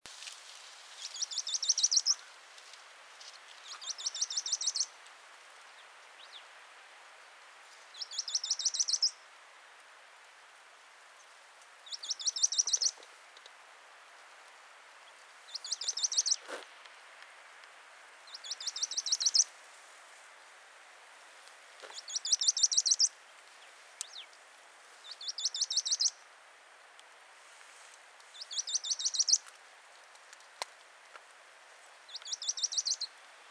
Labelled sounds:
Maquis Canastero (Asthenes heterura)
- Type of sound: song
- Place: Middle Cerro Tunari, Cochabamba dept., Bolivia
- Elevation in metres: 3400
- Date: 2012-09-15 10:00
- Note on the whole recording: Response to playback from an individual in dense low, degraded arid scrub on slope with cactus mixed in. Tried my best to filter out wind noise